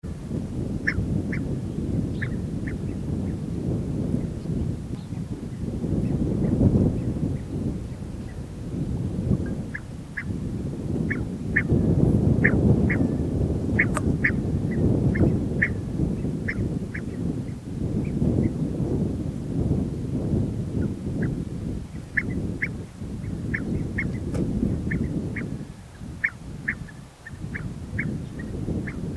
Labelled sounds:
Scaled Quail (Callipepla squamata)
- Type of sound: call
- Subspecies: hargravei
- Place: Swallows Rd, Pueblo West, Colorado, United States
- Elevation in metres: 1100
- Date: 2010-04-23
- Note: About five birds here and plenty of wind